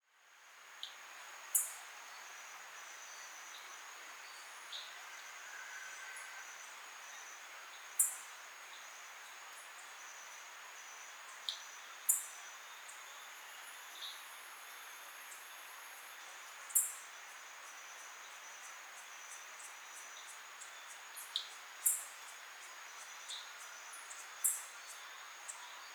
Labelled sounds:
Orange-billed Sparrow (Arremon aurantiirostris)
- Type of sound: alarm call, call
- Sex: male
- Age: adult
- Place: Otongachi Reserve, Ecuador
- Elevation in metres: 850
- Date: 2023-07-11 18:30